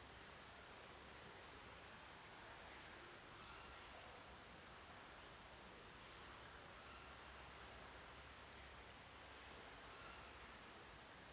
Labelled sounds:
Tawny Owl (Strix aluco)